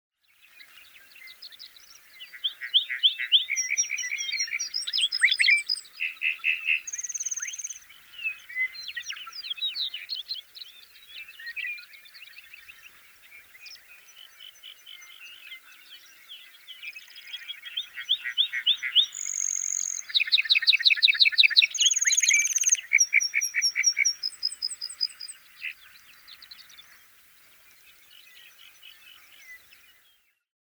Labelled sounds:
Lark Bunting (Calamospiza melanocorys)
- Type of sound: song
- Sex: male
- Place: Henry Road by Wyoming state line, Harrison, Nebraska, United States
- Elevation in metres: 1400
- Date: 2013-05-19 08:53